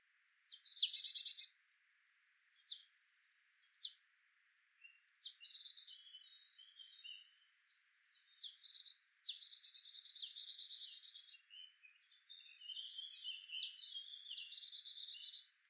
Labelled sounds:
Marsh Tit (Poecile palustris)
- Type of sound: call
- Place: Oder-Spree (near Spreenhagen), Brandenburg, Germany
- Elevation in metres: 50
- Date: 2022-06-24 12:48